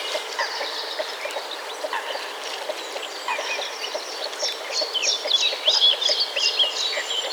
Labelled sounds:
Northern Shoveler (Spatula clypeata)
- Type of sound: call, flight call
- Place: Les Bréviaires, Yvelines, Île-de-France, France
- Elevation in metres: 170
- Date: 2019-03-30 07:00